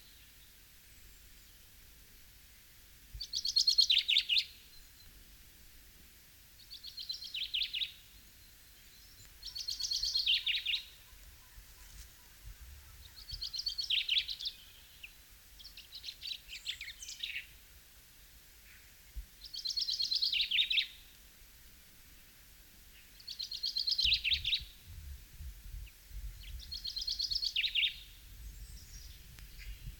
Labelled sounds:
Common Chaffinch (Fringilla coelebs)